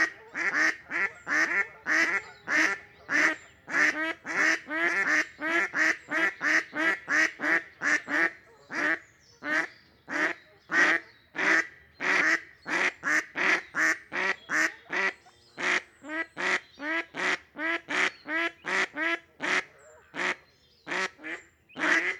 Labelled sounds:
Mallard (Anas platyrhynchos)